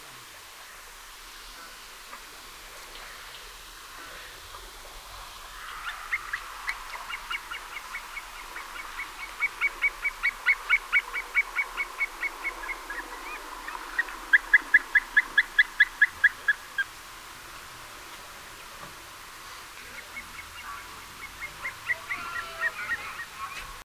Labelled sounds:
White-tailed Eagle (Haliaeetus albicilla)
- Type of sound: flight call